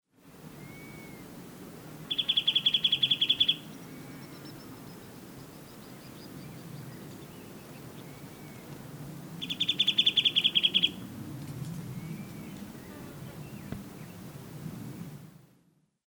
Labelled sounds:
Bridled Titmouse (Baeolophus wollweberi)
- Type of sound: song
- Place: Madera Canyon, Santa Cruz County, Arizona, United States
- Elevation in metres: 1570
- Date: 2009-06-01 10:45
- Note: Singing from mixed juniper-oak woodland not far from riparian forest along Madera Creek